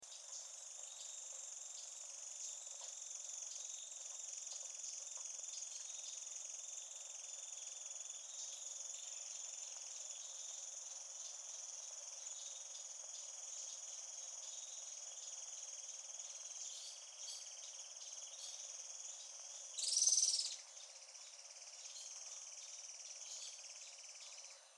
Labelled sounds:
Olivaceous Woodcreeper (Sittasomus griseicapillus)
- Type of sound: call, song
- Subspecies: jaliscensis
- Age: adult
- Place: La Esmeralda, Santa María Chimalapa, Oaxaca, Mexico
- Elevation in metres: 120
- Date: 2021-12-19 09:00
- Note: Interaction between two indivuduals. Both see